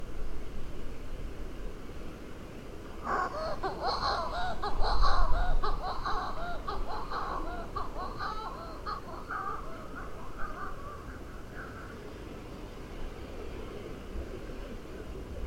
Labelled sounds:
Manx Shearwater (Puffinus puffinus)
- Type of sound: flight call, song
- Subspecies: puffinus
- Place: Derrynafinnia, County Cork, Ireland
- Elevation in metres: 10
- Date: 2021-05-01 00:00